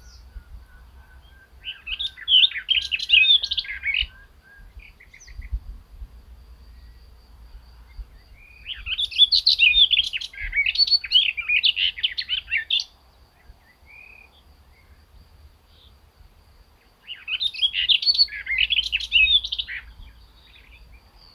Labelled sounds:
Barred Warbler (Curruca nisoria)
- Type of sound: song